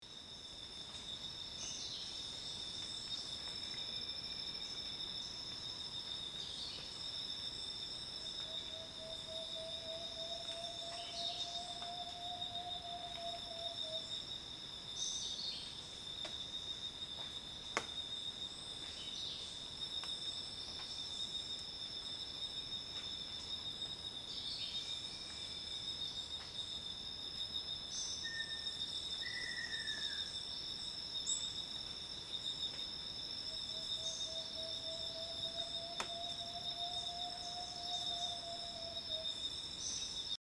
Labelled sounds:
Plain-backed Antpitta (Grallaria haplonota)
- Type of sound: song
- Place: Cerro Humo, Paria Peninsula, Venezuela
- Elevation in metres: 850
- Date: 2014-07-31 08:30
- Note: bird is singing in dense cloud forest on the Cerro Humo trail